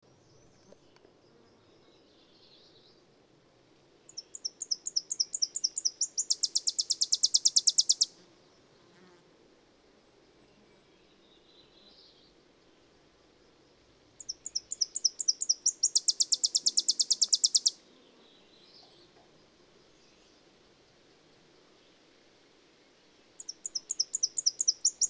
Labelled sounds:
Tennessee Warbler (Leiothlypis peregrina)
- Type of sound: song
- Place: L'Anse-Saint-Jean, Le Fjord-du-Saguenay Regional County Municipality, Quebec, Canada
- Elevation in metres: 260
- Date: 2008-06-13